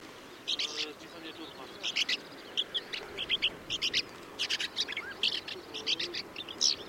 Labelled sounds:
Pale Martin (Riparia diluta)
- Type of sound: flight call
- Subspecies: tibetana
- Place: Hainan Zangzuzizhizhou, Qinghai Sheng, China
- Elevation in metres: 3200
- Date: 2016-06-15 12:00